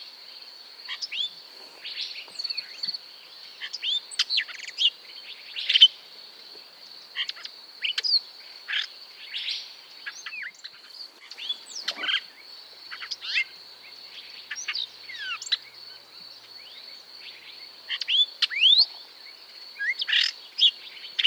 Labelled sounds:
Hooded Oriole (Icterus cucullatus)
- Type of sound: dawn song